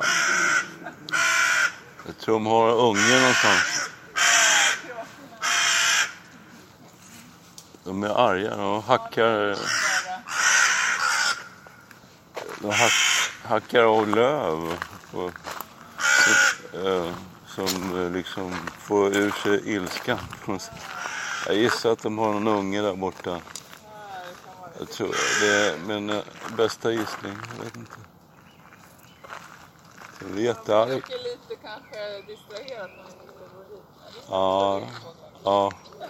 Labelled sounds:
Hooded Crow (Corvus cornix)
- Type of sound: alarm call